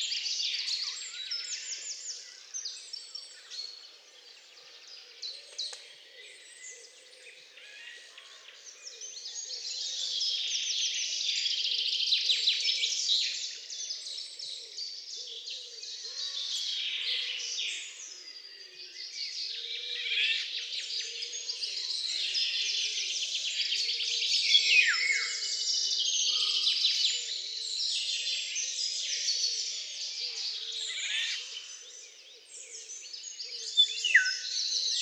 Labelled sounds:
Eurasian Golden Oriole (Oriolus oriolus)